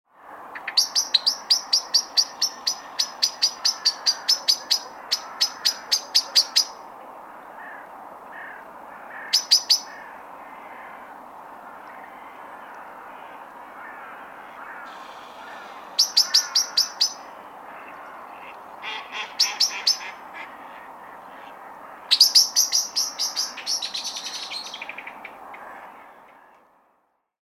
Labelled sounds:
Common Blackbird (Turdus merula)
- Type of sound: alarm call, call, aggression
- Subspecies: merula
- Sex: male
- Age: adult
- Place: Middle Vistula, Łomianki, Warsaw, Poland
- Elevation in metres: 80
- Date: 2021-02-21 16:00